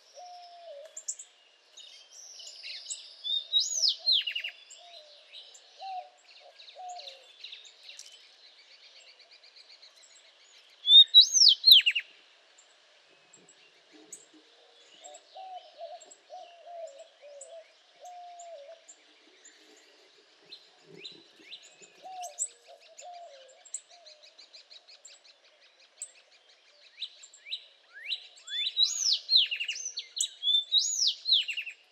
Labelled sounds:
Happy Wren (Pheugopedius felix)
- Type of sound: song